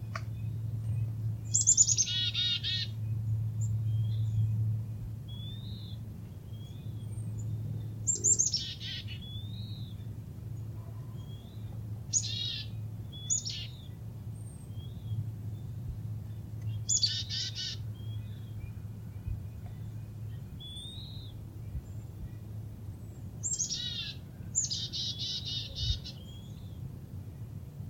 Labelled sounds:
Black-capped Chickadee (Poecile atricapillus)
- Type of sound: song